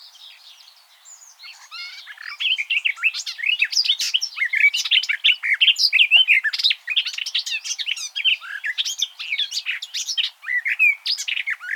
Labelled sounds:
Garden Warbler (Sylvia borin)
- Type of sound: alarm call, call, song
- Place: Nienburg (near Bücken), Lower Saxony, Germany
- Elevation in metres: 20
- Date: 2013-05-19 14:52